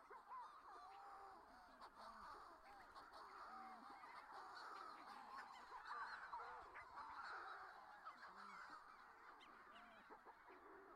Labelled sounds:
Manx Shearwater (Puffinus puffinus)
- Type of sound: call